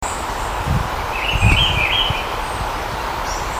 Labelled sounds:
Rufous-browed Peppershrike (Cyclarhis gujanensis)
- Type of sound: song
- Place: Tijuca National Park - RJ, Brazil
- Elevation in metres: 600
- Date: 2006-07-01 11:00